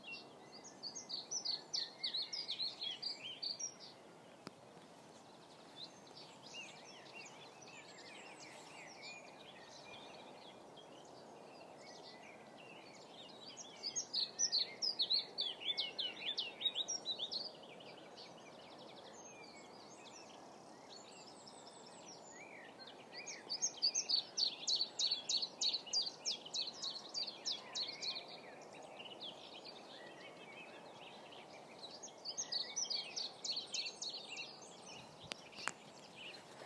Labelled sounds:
Willow Warbler (Phylloscopus trochilus)